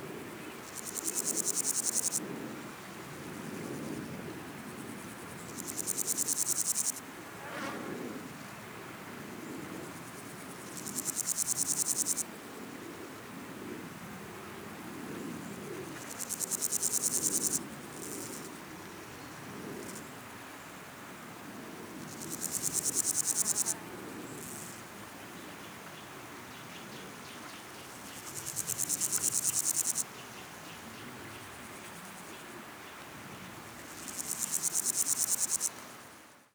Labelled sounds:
Meadow Grasshopper (Pseudochorthippus parallelus)
- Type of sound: calling song